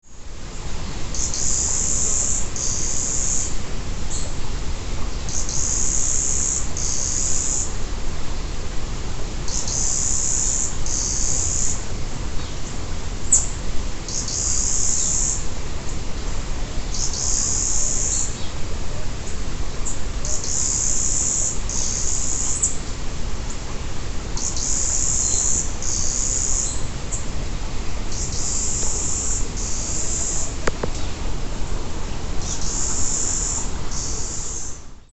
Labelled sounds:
Orange-billed Sparrow (Arremon aurantiirostris)
- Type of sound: call
- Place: Reserva Natural Manantial de la Aurora, Lebrija, Santander, Colombia
- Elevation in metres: 1000
- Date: 2020-10-17 10:30